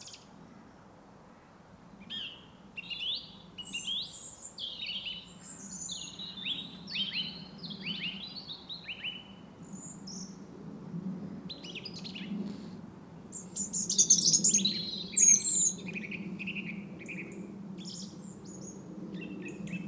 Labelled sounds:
Song Thrush (Turdus philomelos)